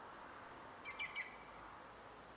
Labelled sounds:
European Green Woodpecker (Picus viridis)
- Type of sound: flight call
- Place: Espirat, Puy-de-Dôme, Auvergne-Rhône-Alpes, France
- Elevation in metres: 340
- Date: 2019-08-30 07:00